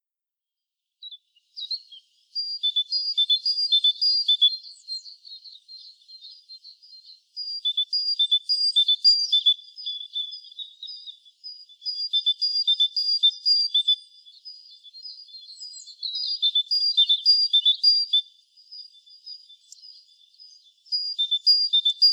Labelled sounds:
Great Tit (Parus major)
- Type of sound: song
- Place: Albé, Bas-Rhin, Alsace, France
- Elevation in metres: 320
- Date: 2015-04-10 05:34